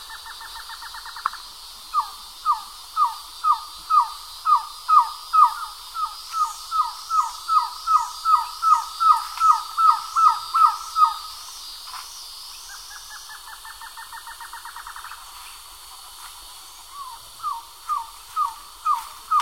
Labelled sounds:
Green-backed Trogon (Trogon viridis)
- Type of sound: song